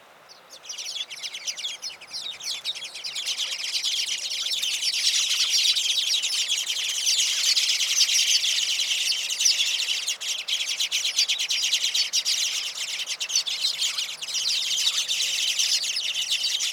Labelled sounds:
Spanish Sparrow (Passer hispaniolensis)
- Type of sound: call